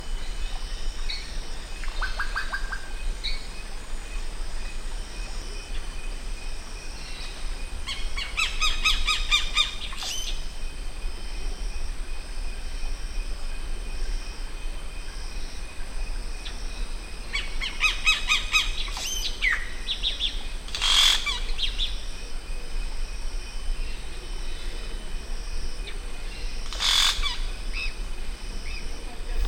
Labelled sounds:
Yellow-rumped Cacique (Cacicus cela)
- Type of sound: call, imitation, song, mimicry of southern lapwing it seems, mimicry/imitation
- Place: Bolpebra (near Centro), Nicolas Suarez, Departamento de Pando, Bolivia
- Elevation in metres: 280
- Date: 2021-10-09 12:02